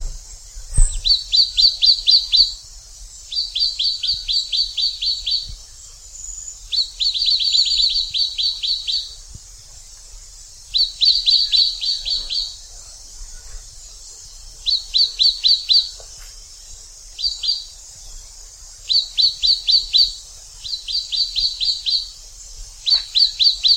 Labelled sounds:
Black-headed Apalis (Apalis melanocephala)
- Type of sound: call
- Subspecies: lightoni
- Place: Inhamitanga, Mozambique
- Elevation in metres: 180
- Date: 2014-12-13 08:45